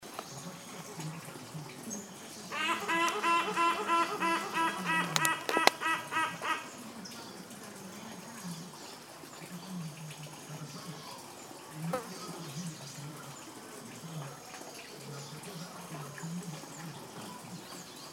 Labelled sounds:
Silvery-cheeked Hornbill (Bycanistes brevis)
- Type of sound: call
- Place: Kirua, Moshi Rural, Kilimanjaro Region, Tanzania
- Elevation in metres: 1200
- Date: 2019-09-28 09:30